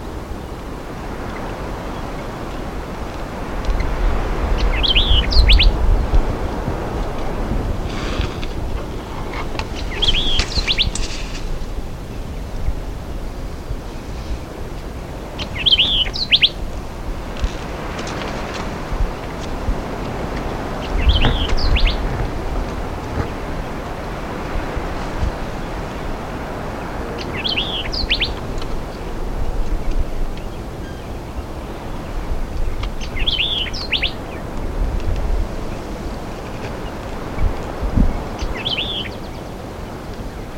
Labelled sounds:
White-eyed Vireo (Vireo griseus)
- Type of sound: song